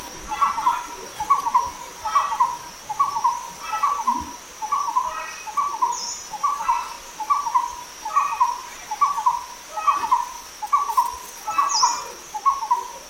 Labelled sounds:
Moustached Barbet (Psilopogon incognitus)
- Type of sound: song
- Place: Nam Kading, Laos
- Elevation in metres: 500
- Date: 2015-02-02 10:00